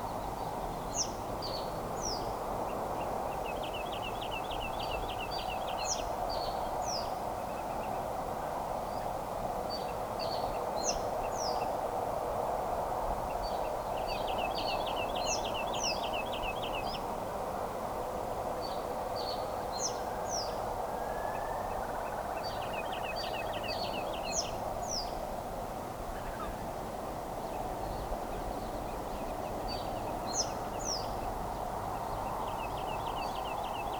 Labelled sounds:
Common Reed Bunting (Emberiza schoeniclus)
- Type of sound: song